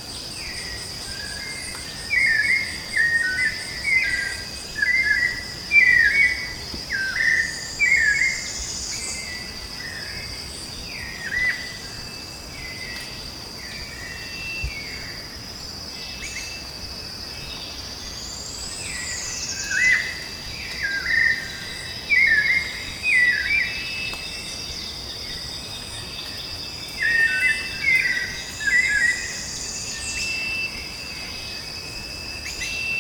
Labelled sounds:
White-necked Thrush (Turdus albicollis)
- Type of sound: song